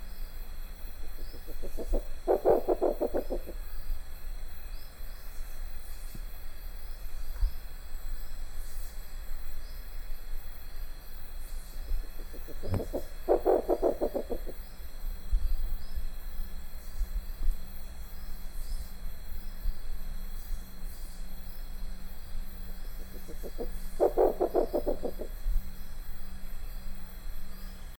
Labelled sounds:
Rusty-barred Owl (Strix hylophila)
- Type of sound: song